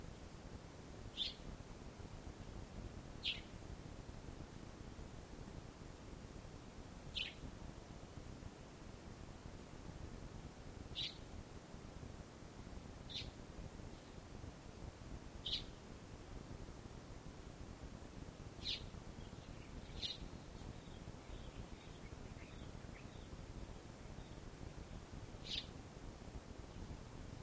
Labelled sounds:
Swahili Sparrow (Passer suahelicus)
- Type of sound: call, song
- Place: Mara Siria Camp, Mara Triangle, Kenya
- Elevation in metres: 1800
- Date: 2014-10-26 06:00